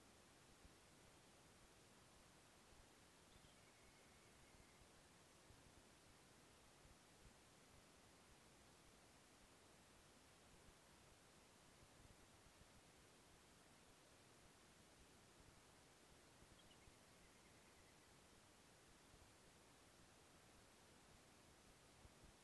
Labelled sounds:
Little Grebe (Tachybaptus ruficollis)
- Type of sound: nocturnal flight call
- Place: Scaldwell, Northamptonshire, United Kingdom
- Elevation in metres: 110
- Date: 2021-02-25 22:05
- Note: recording has been amplified using Raven Lite